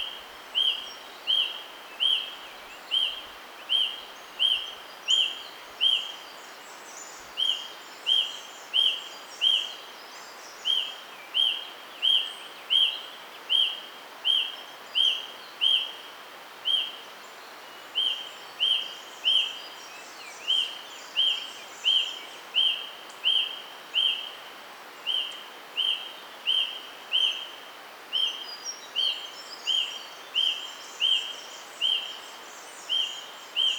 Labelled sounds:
Rusty-breasted Cuckoo (Cacomantis sepulcralis)
- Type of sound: song